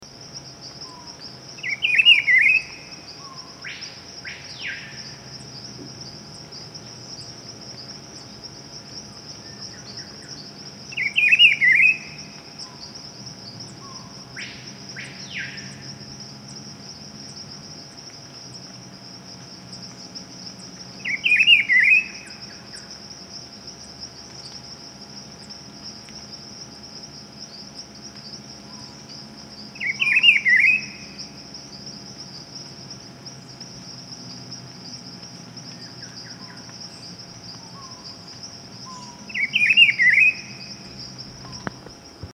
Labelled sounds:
Rufous-browed Peppershrike (Cyclarhis gujanensis)
- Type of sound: song
- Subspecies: gujanensis
- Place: Parauapebas, Pará, Brazil
- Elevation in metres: 700
- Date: 2019-04-25 07:00